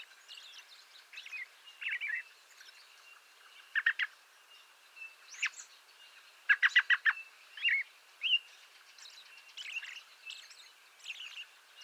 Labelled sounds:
American Robin (Turdus migratorius)